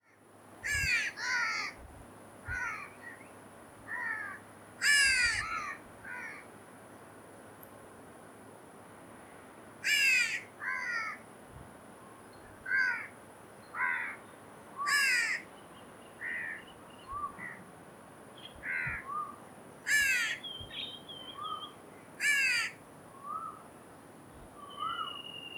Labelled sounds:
House Crow (Corvus splendens)
- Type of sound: call
- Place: Gardens Bay East, Singapore
- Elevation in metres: 10
- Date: 2022-07-01 17:30
- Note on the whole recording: At least two birds calling, one higher and one lower pitched (ad. and juv.?)